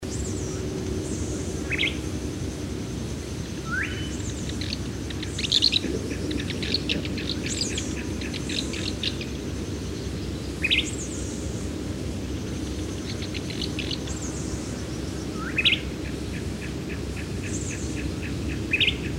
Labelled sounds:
Superciliated Wren (Cantorchilus superciliaris)
- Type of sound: song
- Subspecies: superciliaris
- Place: Guayas: 3 km E Pacoa Beach, Ecuador
- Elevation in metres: 10
- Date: 2003-02-16 07:25